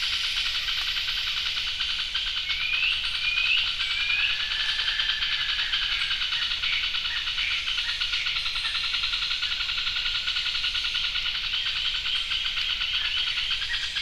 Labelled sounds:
Bamboo Foliage-gleaner (Anabazenops dorsalis)
- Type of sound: rattle